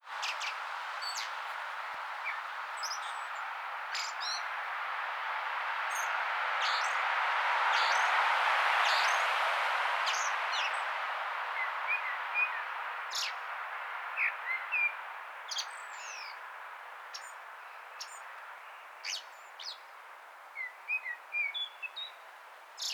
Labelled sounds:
Common Blackbird (Turdus merula)
- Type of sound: subsong
- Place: Kreisfreie Stadt Frankfurt am Main (near Frankfurt am Main), Darmstadt, Hessen, Germany
- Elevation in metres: 100
- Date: 2022-12-03 07:00
- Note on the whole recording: leiser Gesang, Vogel 2-3m über mir auf einem Ast stizend